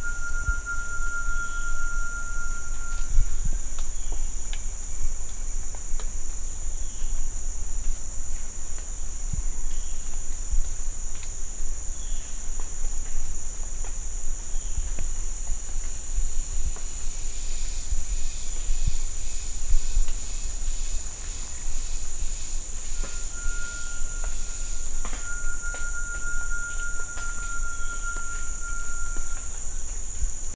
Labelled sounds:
Brazilian Tinamou (Crypturellus strigulosus)
- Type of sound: song